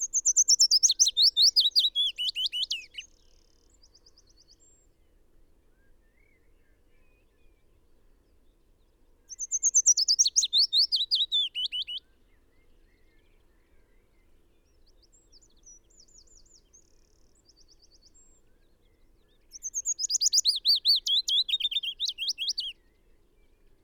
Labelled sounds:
Willow Warbler (Phylloscopus trochilus)
- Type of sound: song